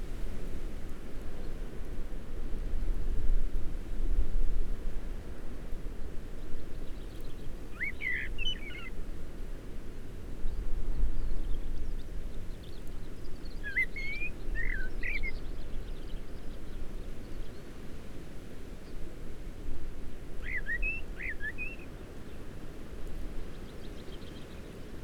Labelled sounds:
Common Blackbird (Turdus merula)
- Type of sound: song